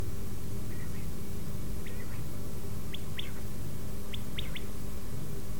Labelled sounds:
Common Quail (Coturnix coturnix)
- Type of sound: flight call, nocturnal flight call
- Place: Great Britain (near Hunmanby), North Yorkshire, England, United Kingdom
- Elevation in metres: 60
- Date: 2021-06-10 01:58